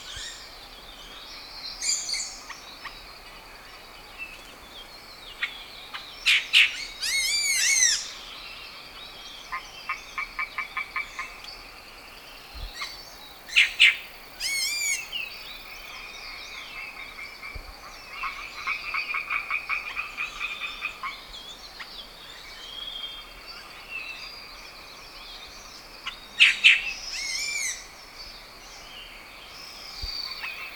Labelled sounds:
Northern Golden Bulbul (Hypsipetes longirostris)
- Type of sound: call